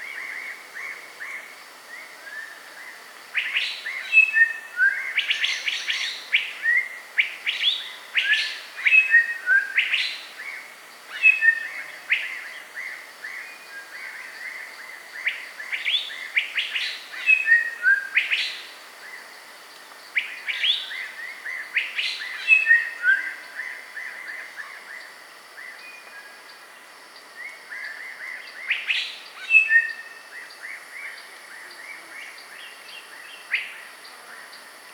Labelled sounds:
Philippine Fairy-bluebird (Irena cyanogastra)